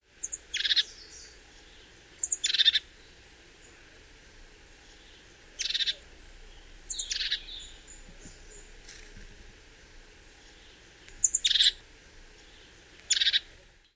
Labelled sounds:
African Blue Tit (Cyanistes teneriffae)
- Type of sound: call
- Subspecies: teneriffae
- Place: Erjos, Tenerife, Canarias, Spain
- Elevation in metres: 1000
- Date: 2010-12-14 07:00